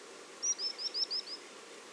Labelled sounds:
Common Sandpiper (Actitis hypoleucos)
- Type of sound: nocturnal flight call
- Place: Montpellier, Hérault, Languedoc-Roussillon, France
- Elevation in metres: 50
- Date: 2020-04-26 04:04